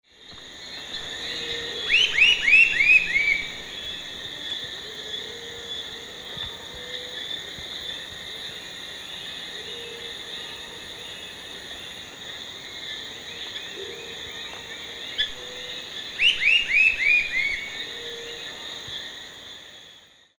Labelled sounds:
Red-billed Scythebill (Campylorhamphus trochilirostris)
- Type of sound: song
- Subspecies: thoracicus
- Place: Los Ríos: 'Río Palenque Science Center', Ecuador
- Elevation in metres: 200